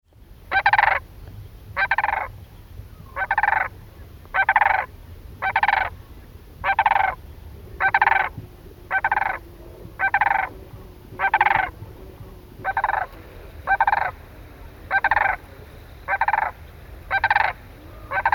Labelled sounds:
Sandhill Crane (Antigone canadensis)
- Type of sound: alarm call
- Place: Laguna Kayngypilgyn, Beringovsky, Chukotka Autonomous Okrug, Russian Federation
- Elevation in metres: 0
- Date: 2019-06-18 10:30
- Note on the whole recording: The 'Crane-alarm' is on - the crane pairs communicate much over the hills and tell the neighbours when a danger is near